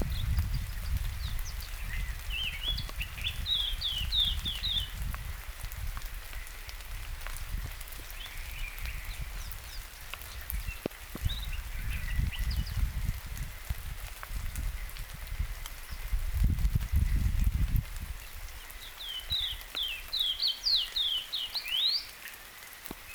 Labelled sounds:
Cape White-eye (Zosterops virens)
- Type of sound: call